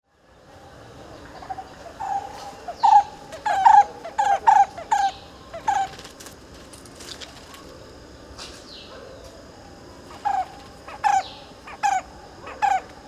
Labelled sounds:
Brown-headed Barbet (Psilopogon zeylanicus)
- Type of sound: song
- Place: Wildlife Institute of India Campus, Uttarakhand, India
- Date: 2019-04-11 5:36